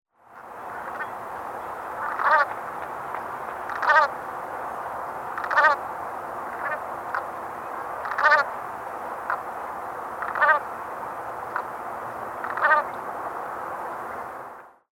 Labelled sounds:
Brant Goose (Branta bernicla)
- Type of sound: call
- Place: Fiesta Island, San Diego, California, United States
- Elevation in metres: 0
- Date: 2012-11-29 07:12
- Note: in the bay